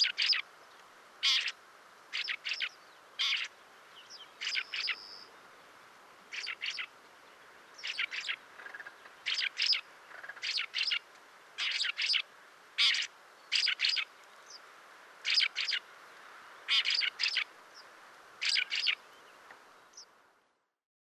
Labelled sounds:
Somali Fiscal (Lanius somalicus)
- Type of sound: song